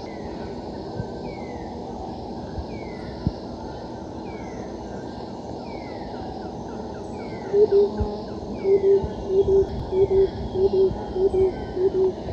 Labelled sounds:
Gilded Barbet (Capito auratus)
- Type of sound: song